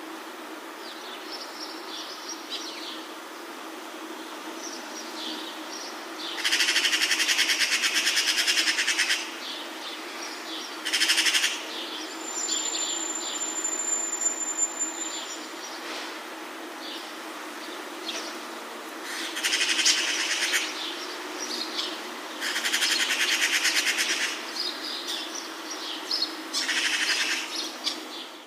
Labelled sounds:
Eurasian Magpie (Pica pica)
- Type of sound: call